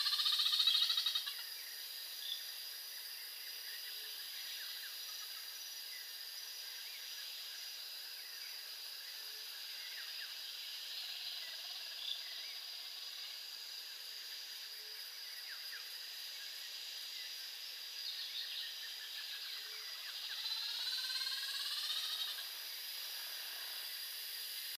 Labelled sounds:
Bolivian Recurvebill (Syndactyla striata)
- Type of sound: song